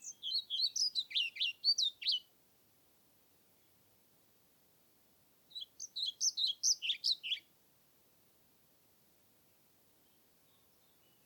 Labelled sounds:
European Pied Flycatcher (Ficedula hypoleuca)
- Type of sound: song